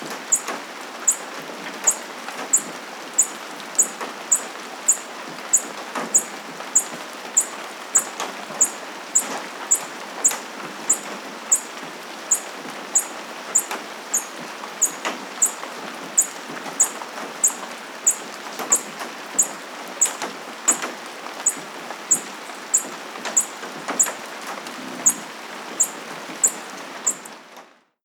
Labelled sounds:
Bronzy Inca (Coeligena coeligena)
- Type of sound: song
- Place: Cabanas San Isidro, Cosanga Valley, Ecuador
- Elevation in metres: 2000
- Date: 2017-09-15 12:00